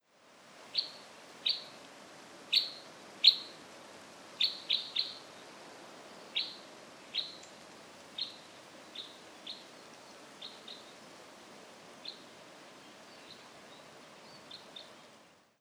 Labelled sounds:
Red Crossbill (Loxia curvirostra)
- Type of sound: flight call
- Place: RC-flygfältet, Vännäs Municipality, Västerbottens län, Sweden
- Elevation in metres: 80
- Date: 2021-07-12 09:00